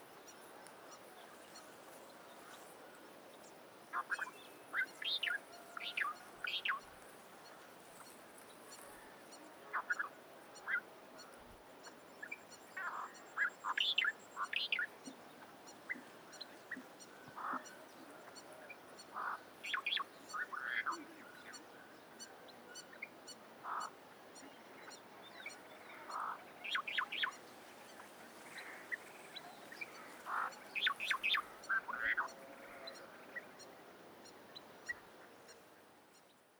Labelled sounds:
Greater Swamp Warbler (Acrocephalus rufescens)
- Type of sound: song